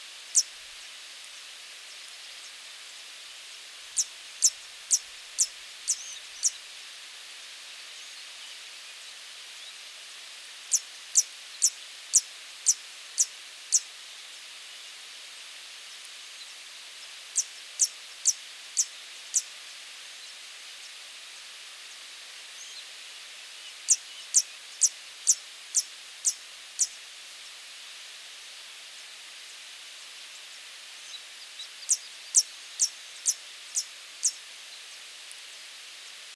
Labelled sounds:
Sparkling Violetear (Colibri coruscans)
- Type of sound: song